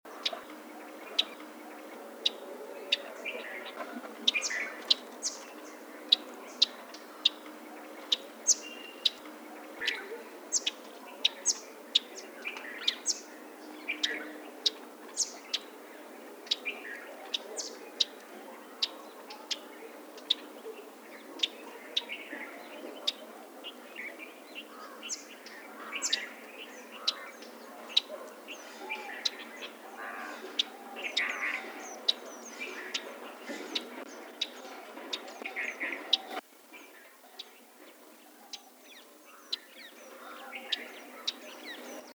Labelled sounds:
Sulphur-bellied Warbler (Phylloscopus griseolus)
- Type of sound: call
- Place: Mt Abu, Rajasthan, India
- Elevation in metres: 1300
- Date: 2013-01-24 07:00
- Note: Feeding on the trunk of a palm tree, rather nuthatch like in behaviour. Calling whilst feeding